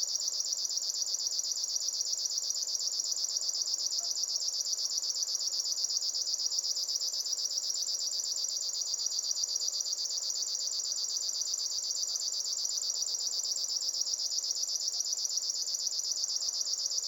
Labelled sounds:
River Warbler (Locustella fluviatilis)
- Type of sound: song